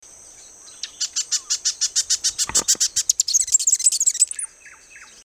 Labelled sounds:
Red-chested Sunbird (Cinnyris erythrocercus)
- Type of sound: song
- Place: Lake Kanyaboli, Siaya, Kenya
- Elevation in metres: 1100
- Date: 2020-03-04 09:00